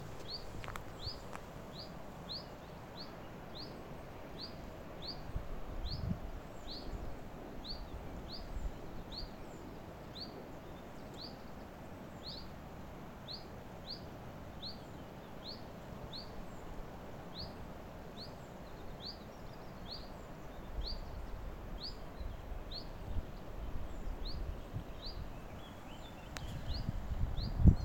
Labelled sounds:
Common Chiffchaff (Phylloscopus collybita)
- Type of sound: call
- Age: adult
- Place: Macchiagodena, Province of Isernia, Molise, Italy
- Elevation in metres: 950
- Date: 2023-03-30 11:30